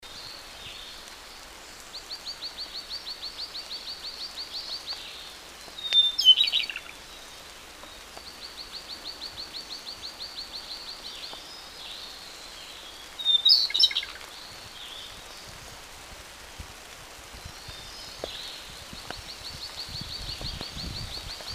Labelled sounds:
Taiwan Shortwing (Brachypteryx goodfellowi)
- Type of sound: song
- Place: Siangyang Forest Reserve, Taiwan
- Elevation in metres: 3200
- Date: 2009-04-20 07:00
- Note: Considered an endemic species by some - Taiwan Shortwing